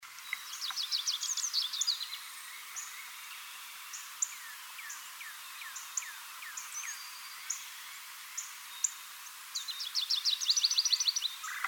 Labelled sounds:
American Goldfinch (Spinus tristis)
- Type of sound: song
- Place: Bald Mountain Park, South RA, Oakland County, MI, United States
- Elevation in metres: 280
- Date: 2016-04-17 07:30